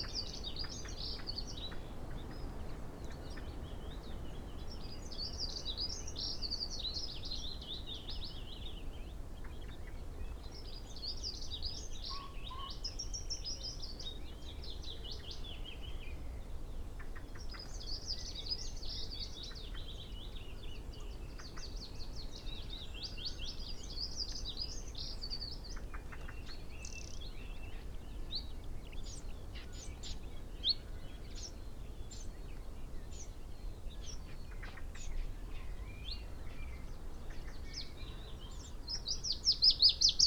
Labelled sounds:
Willow Warbler (Phylloscopus trochilus)
- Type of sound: song